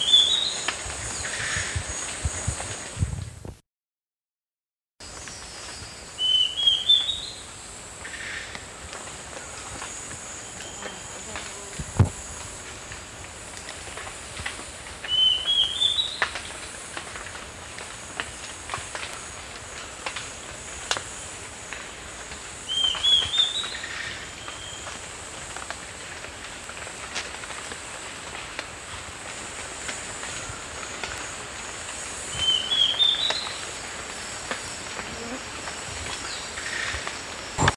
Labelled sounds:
Northern Chestnut-tailed Antbird (Sciaphylax castanea)
- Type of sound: song